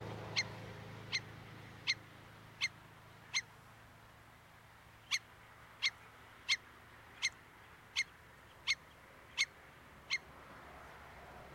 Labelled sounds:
Common Redshank (Tringa totanus)
- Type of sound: alarm call
- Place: Netherlands Prunje, Netherlands
- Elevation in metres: 0
- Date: 2012-04-24 13:00